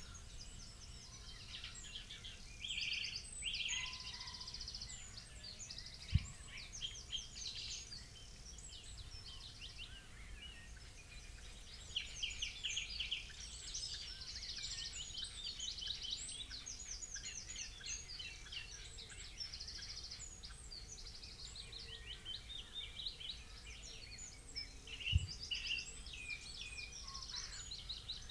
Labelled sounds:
Willow Warbler (Phylloscopus trochilus)